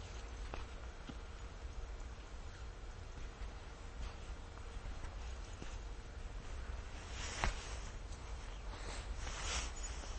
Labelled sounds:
Common Chaffinch (Fringilla coelebs)
- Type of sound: song